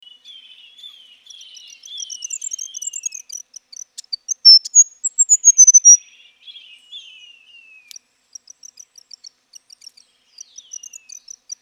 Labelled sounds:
Grey Fantail (Rhipidura albiscapa)
- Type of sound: call, song
- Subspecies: bulgeri
- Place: Parc les Grandes Fougeres, France
- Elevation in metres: 440
- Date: 2015-12-25 08:00
- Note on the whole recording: calls and songs from a bird that was apparently alarmed by some nearby Shining Bronze-Cuckoos, high in tall, somewhat disturbed forest